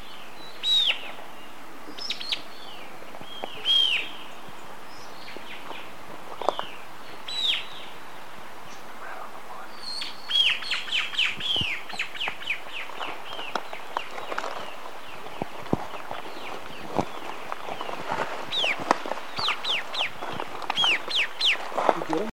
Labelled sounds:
White-capped Tanager (Sericossypha albocristata)
- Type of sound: call